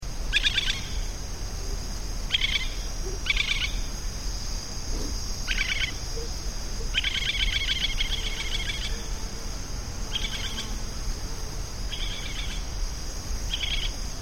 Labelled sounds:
Pied Plover (Hoploxypterus cayanus)
- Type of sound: call
- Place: Flor d'Oro, Noel Kempff Mercado NP, Santa Cruz, Bolivia
- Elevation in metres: 200
- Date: 1993-04-04 5:50